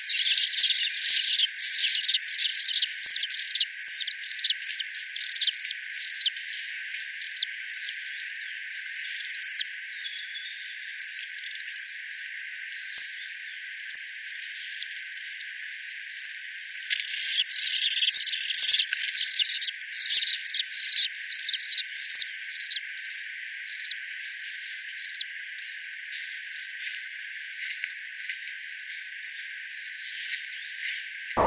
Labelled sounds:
European Pied Flycatcher (Ficedula hypoleuca)
- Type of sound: begging call